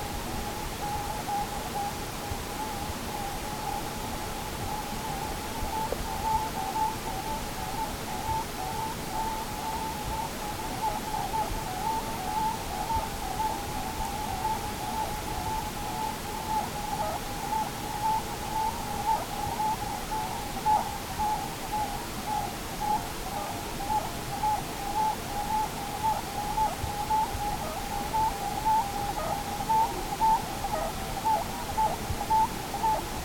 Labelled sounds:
Grey-breasted Seedsnipe (Thinocorus orbignyianus)
- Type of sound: song